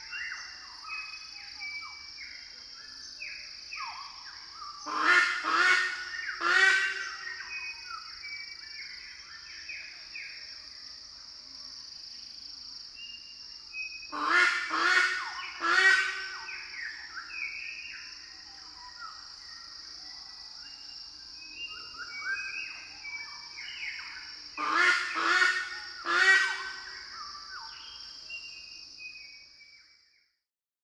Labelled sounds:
Red-billed Brushturkey (Talegalla cuvieri)